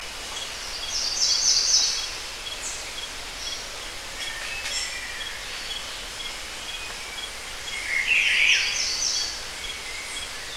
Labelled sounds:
Slate-throated Whitestart (Myioborus miniatus)
- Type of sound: song
- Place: Obra la Toma, Tachira 1100 -, Venezuela
- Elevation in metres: 1250
- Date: 2000-08-03 09:00